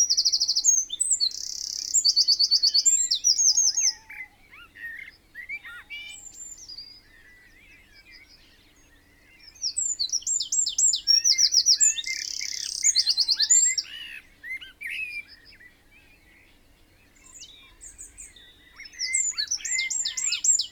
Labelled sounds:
Common Blackbird (Turdus merula)